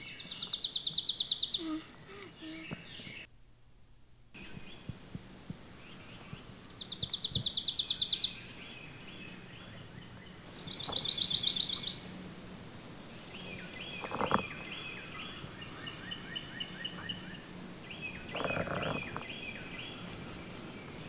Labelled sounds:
Pine Warbler (Setophaga pinus)
- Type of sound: song
- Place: Singleton, Grimes County, Texas, United States
- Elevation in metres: 100
- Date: 1990-05-08 09:30
- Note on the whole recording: Habitat was a pine forest. Recordist was carrying her young daughter and the baby was babbling in the background. Other non-target birds in the background. Equipment was Sony TCD5M recorder and a Sennheiser ME88 microphone. The original recording is now archived at the Dudley T. Dougherty Natural Sounds Collection at Normanna, Texas